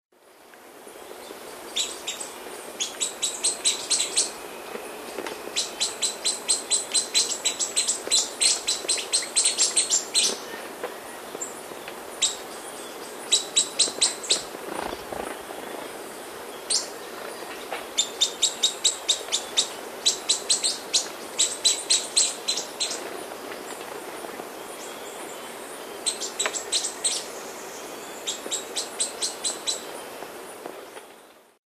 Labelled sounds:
Flavescent Flycatcher (Myiophobus flavicans)
- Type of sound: call, song
- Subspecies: flavicans
- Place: Carchi: Chilma Alto, Ecuador
- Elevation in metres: 2140
- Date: 2002-04-29 06:40
- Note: Moore et al. 2013: Bird Sounds of Ecuador DVD During territorial dispute